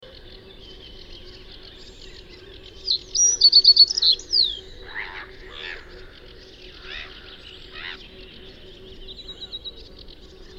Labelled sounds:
Common Reed Bunting (Emberiza schoeniclus)
- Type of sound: song
- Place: Årike fyris (near Uppsala), Uppsala, Uppsala län, Sweden
- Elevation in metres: 0
- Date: 2019-06-01 06:25